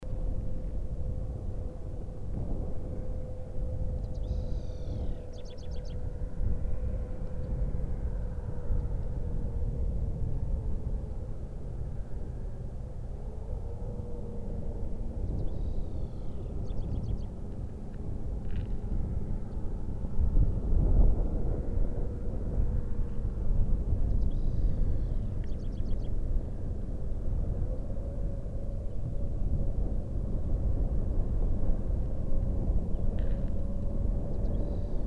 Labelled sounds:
Puna Pipit (Anthus brevirostris)
- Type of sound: song
- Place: Ruta 64 y Rio Chico, Jujuy, Argentina
- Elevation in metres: 3500
- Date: 2012-02-13 17:00
- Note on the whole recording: Flight display